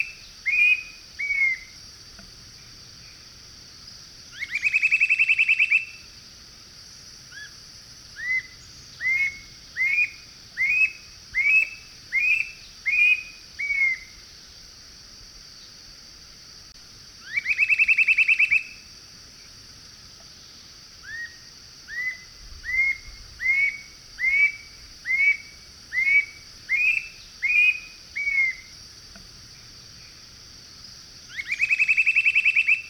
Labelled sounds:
Grey-hooded Attila (Attila rufus)
- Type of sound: song